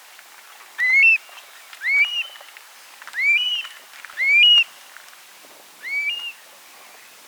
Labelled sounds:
Eurasian Stone-curlew (Burhinus oedicnemus)
- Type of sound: flight call
- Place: Lansargues, Hérault, Occitanie, France
- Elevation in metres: 0
- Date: 2017-04-28 20:00